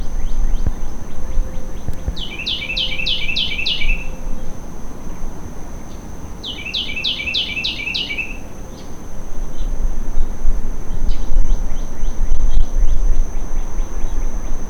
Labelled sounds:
Carolina Wren (Thryothorus ludovicianus)
- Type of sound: song
- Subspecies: ludovicianus
- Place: La Porte, Texas, United States
- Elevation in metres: 4
- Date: 2010-05-20